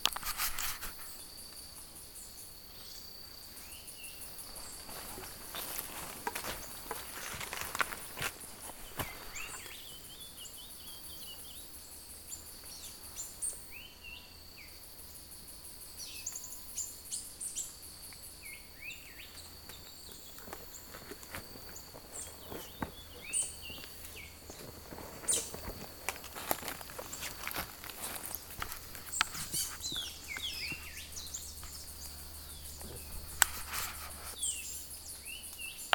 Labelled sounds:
Cinnamon Ibon (Hypocryptadius cinnamomeus)
- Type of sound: call
- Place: Mt Dulang Dulang Mindanao, Philippines
- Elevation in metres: 2053
- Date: 2018-05-22 11:30